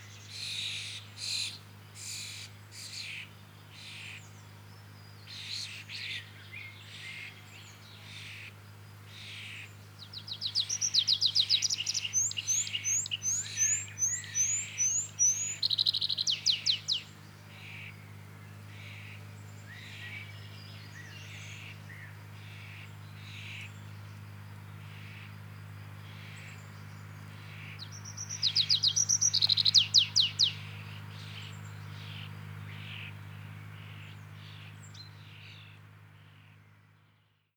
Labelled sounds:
Tree Pipit (Anthus trivialis)
- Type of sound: song